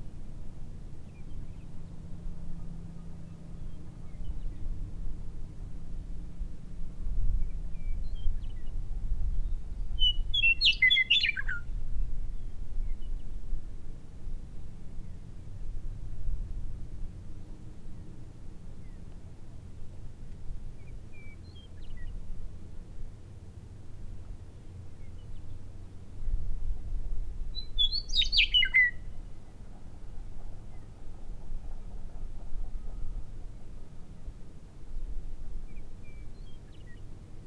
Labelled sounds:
Western Meadowlark (Sturnella neglecta)
- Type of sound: song